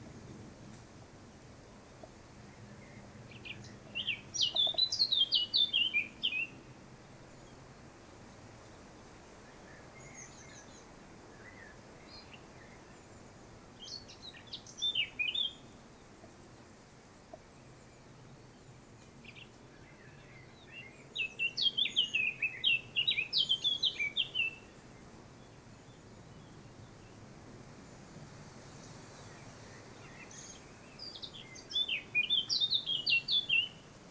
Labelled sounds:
Eurasian Blackcap (Sylvia atricapilla)
- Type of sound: song
- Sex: male
- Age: adult
- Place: La Puye, Vienne, Poitou-Charentes, France
- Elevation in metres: 110
- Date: 2021-06-20 10:00